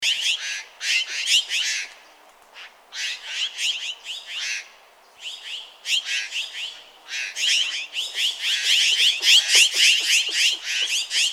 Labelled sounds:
Transvolcanic Jay (Aphelocoma ultramarina)
- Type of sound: call
- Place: High on NE slope Volcan de Fuego (road's end), Jalisco, Mexico
- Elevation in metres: 1750
- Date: 2015-04-05 11:24